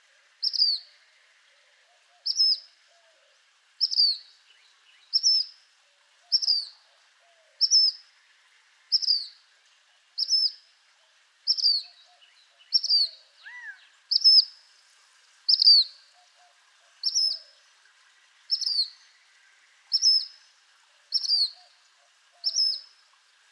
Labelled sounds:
Black Phoebe (Sayornis nigricans)
- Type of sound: dawn song